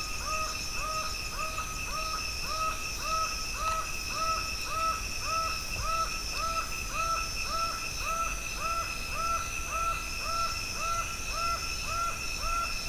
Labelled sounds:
Laughing Falcon (Herpetotheres cachinnans)
- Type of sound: song